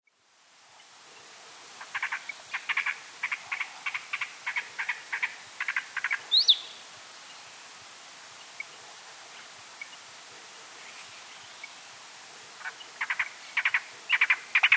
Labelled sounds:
Chilean Mockingbird (Mimus thenca)
- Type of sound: call, song
- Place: Estero el Arrayan-A, Chile
- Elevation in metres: 1180
- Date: 2007-09-01 10:00